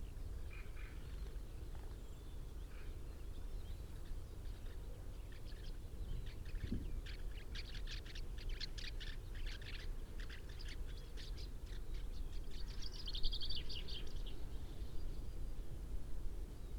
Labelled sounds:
Common Chaffinch (Fringilla coelebs)